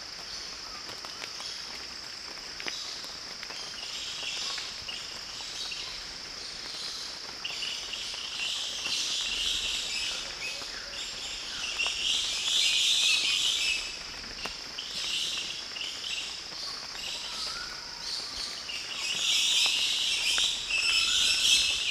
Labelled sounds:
Black Lory (Chalcopsitta atra)
- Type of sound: call